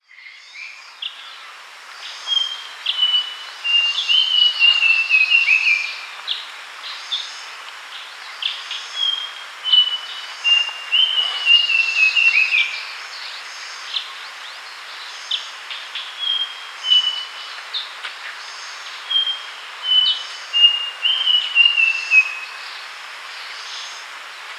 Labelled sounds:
Pale Blue Flycatcher (Cyornis unicolor)
- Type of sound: song
- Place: Doi Pha Hom Pok National Park (near Mae Ai), Mae Ai District, Chiang Mai, Thailand
- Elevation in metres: 1300
- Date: 2023-04-12 08:12
- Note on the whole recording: Initially uploaded erroneously as an odd-sounding Puff-throated Babbler